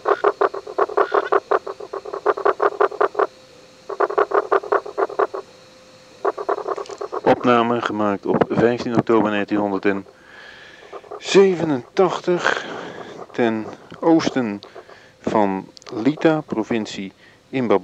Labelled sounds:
Boana rosenbergi